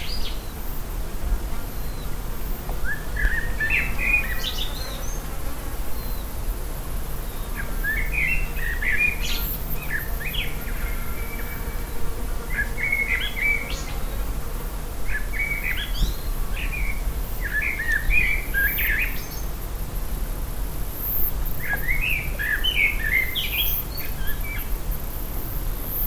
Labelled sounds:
Common Blackbird (Turdus merula)
- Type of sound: song